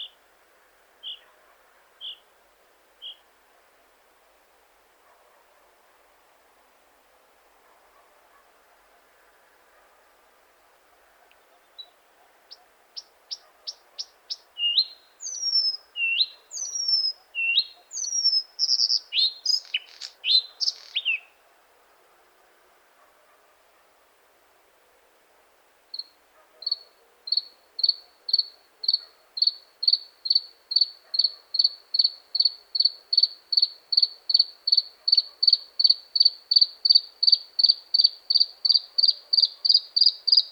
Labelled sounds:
Bluethroat (Luscinia svecica)
- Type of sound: song